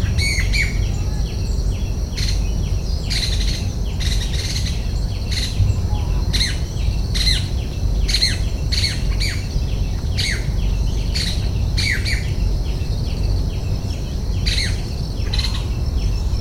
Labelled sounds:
Masked Laughingthrush (Pterorhinus perspicillatus)
- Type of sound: call